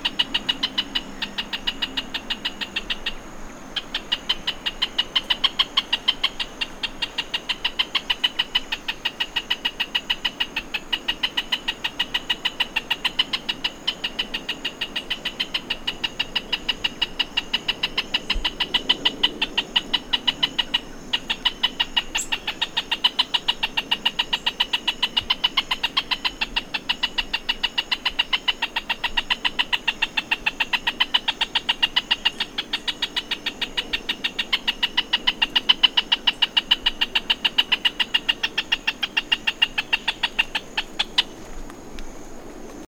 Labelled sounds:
Pinto's Spinetail (Synallaxis infuscata)
- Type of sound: alarme